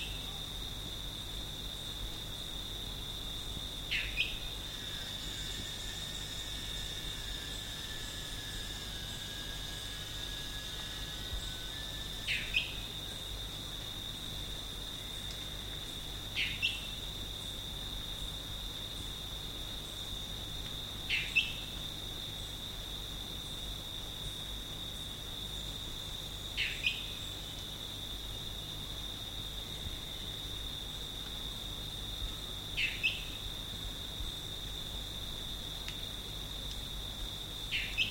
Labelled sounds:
Dwarf Tyrant-Manakin (Tyranneutes stolzmanni)
- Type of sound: song